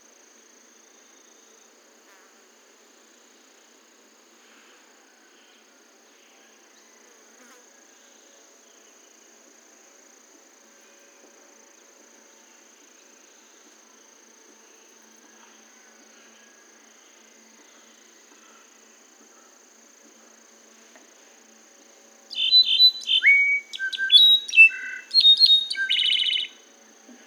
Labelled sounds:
Slate-colored Solitaire (Myadestes unicolor)
- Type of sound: song